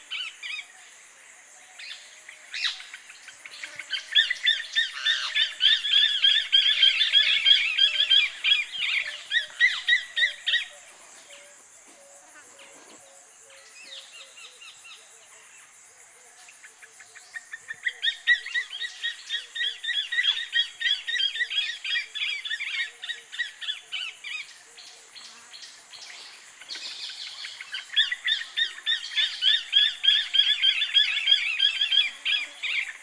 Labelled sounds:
Fine-spotted Woodpecker (Campethera punctuligera)
- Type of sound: call